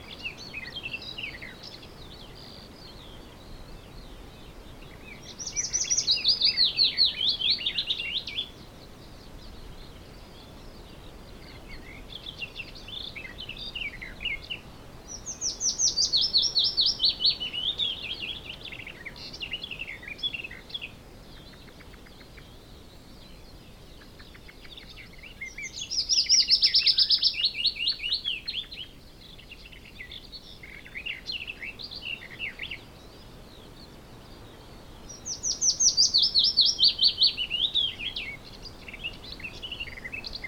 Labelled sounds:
Willow Warbler (Phylloscopus trochilus)
- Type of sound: song